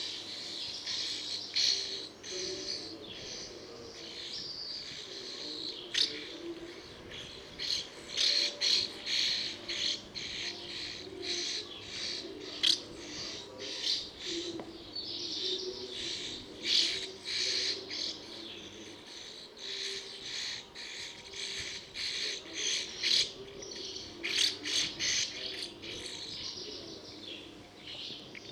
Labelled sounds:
Common House Martin (Delichon urbicum)